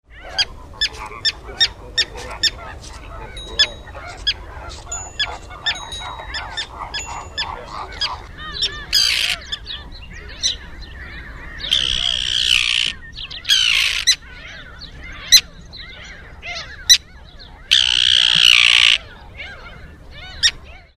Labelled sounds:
Common Tern (Sterna hirundo)
- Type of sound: flight call
- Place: Comacchio, Provincia di Ferrara, Emilia-Romagna, Italy
- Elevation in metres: 0
- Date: 2018-04-22 09:35